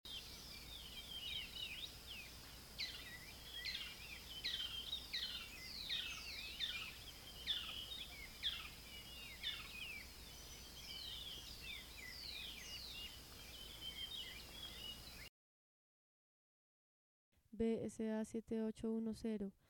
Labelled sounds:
Ash-colored Tapaculo (Myornis senilis)
- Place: La Cristalina, Colombia
- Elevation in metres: 3100
- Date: 2002-02-22